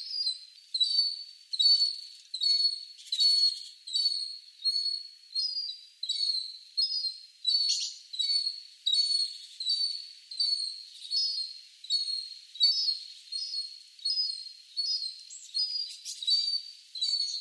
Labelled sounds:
Lesser Black-backed Gull (Larus fuscus)
- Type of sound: begging call